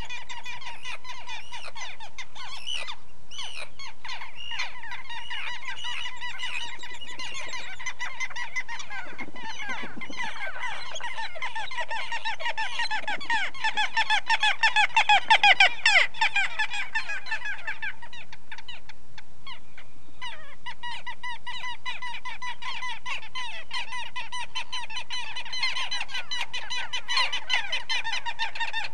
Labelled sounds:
Little Gull (Hydrocoloeus minutus)
- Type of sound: call